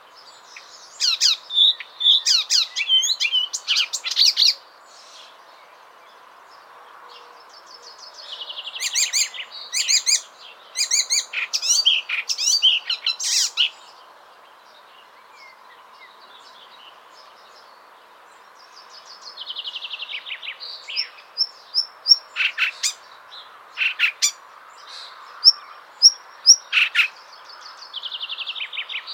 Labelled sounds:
Icterine Warbler (Hippolais icterina)
- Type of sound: song
- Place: Grodków, powiat brzeski, opolskie, Poland
- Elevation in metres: 170
- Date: 2019-06-07 6:45